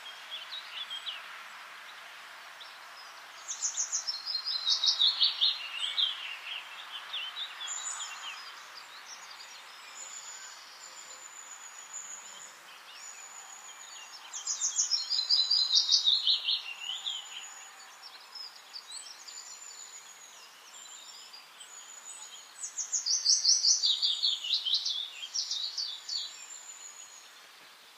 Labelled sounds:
Willow Warbler (Phylloscopus trochilus)
- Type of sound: song